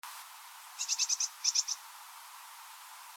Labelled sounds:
Eurasian Blue Tit (Cyanistes caeruleus)
- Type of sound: alarm call
- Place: Augsburg, Siebenbrunn, wagu.wis, Germany
- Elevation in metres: 500
- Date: 2017-02-02 11:30